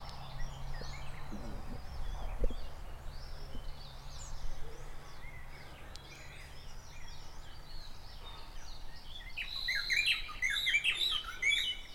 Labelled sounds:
White-browed Robin-Chat (Cossypha heuglini)
- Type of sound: song
- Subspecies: heuglini
- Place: Ruhengeri, Musanze, Northern Province, Rwanda
- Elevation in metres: 1990
- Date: 2022-07-18 06:00